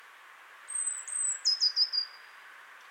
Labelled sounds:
Eurasian Blue Tit (Cyanistes caeruleus)
- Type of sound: song
- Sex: male
- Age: adult
- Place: Brunehaut, Hainaut, Wallonia, Belgium
- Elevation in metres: 20
- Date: 2021-01-09 10:05